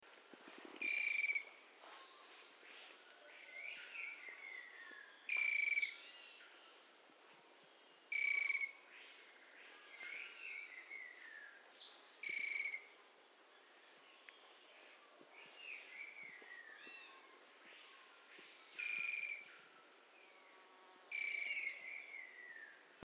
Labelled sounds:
White-bellied Pygmy Tyrant (Myiornis albiventris)
- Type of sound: song
- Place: Ridge about 40-50km from Atalaya by road., Peru
- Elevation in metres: 1100
- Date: 2013-09-26 06:38
- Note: Midstory to canopy, about 12m high. About three birds heard/seen along 2km road? High-pass <250Hz, volume up